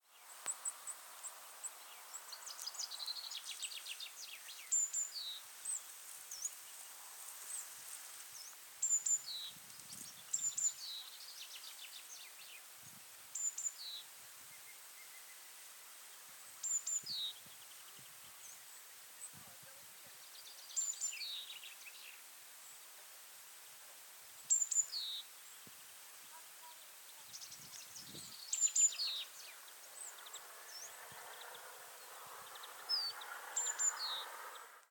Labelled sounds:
Great Tit (Parus major)
- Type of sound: song
- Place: Verrayes, Aosta Valley, Aosta, Italy
- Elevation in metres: 1600
- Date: 2021-02-27 09:45